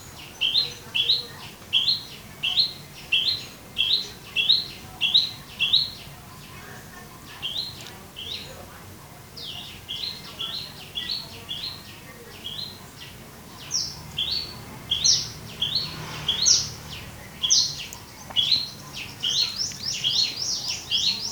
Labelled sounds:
Common Tailorbird (Orthotomus sutorius)
- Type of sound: call